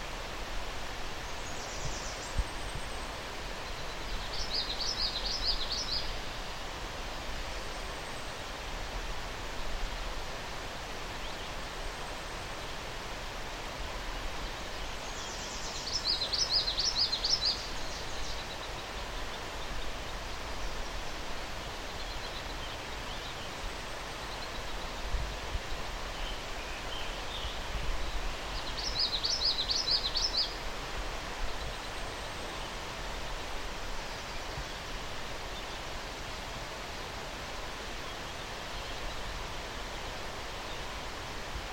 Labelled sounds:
Blackpoll Warbler (Setophaga striata)
- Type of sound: song